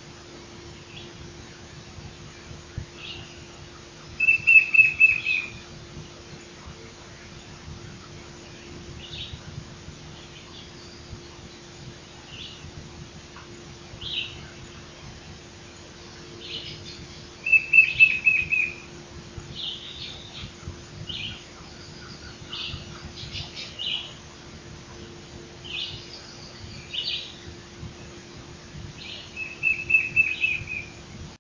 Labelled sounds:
Fringe-backed Fire-eye (Pyriglena atra)
- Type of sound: dawn song